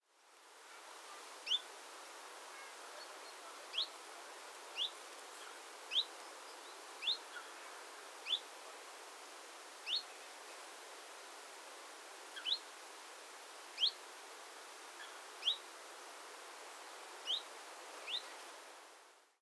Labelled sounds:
Common Chiffchaff (Phylloscopus collybita)
- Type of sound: call
- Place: Tychy, Tychy, śląskie, Poland
- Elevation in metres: 260
- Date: 2020-03-24 16:30